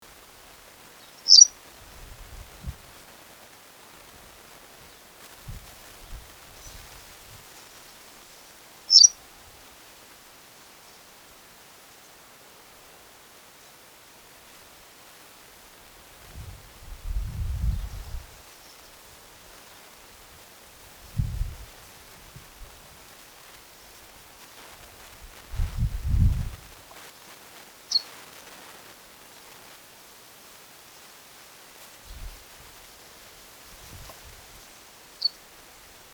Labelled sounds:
Graceful Prinia (Prinia gracilis)
- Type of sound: subsong
- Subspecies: hufufae
- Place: Salwa, Al Udayd, Eastern Province, Saudi Arabia
- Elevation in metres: 10
- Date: 2021-07-09 08:00